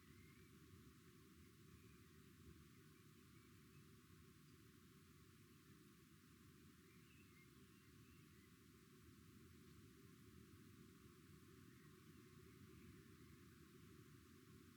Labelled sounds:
Common Blackbird (Turdus merula)
- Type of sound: dawn song